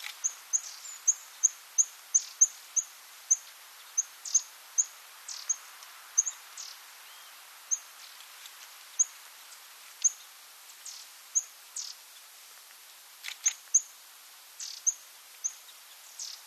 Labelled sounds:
Ashy-throated Warbler (Phylloscopus maculipennis)
- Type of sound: call
- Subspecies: maculipennis
- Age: adult
- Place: 紫溪山风景区(Zikei mountain scenic area), Chuxiong Yi Autonomous Prefecture, Yunnan, China
- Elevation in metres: 2500
- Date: 2024-02-02 13:46
- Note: bird calling from the upper part of a small tree this recording is mistakenly taken at the lowest quality of intake of my recorder, and so are most of my Yunnan recordings during the trip